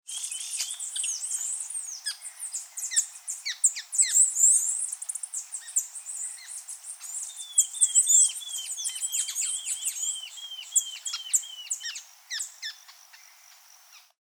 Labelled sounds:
Brown Tanager (Orchesticus abeillei)
- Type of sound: song
- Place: Microregion of Caraguatatuba, São Paulo, Brazil
- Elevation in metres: 550
- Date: 2011-07-13 12:00